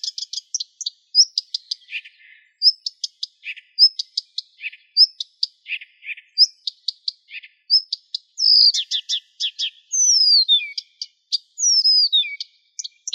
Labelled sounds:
Blyth's Reed Warbler (Acrocephalus dumetorum)
- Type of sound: song